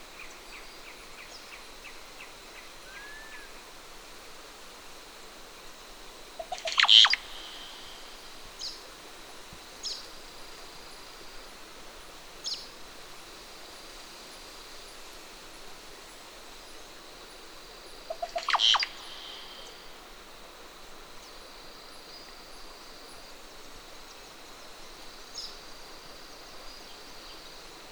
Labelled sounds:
Dusky-green Oropendola (Psarocolius atrovirens)
- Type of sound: song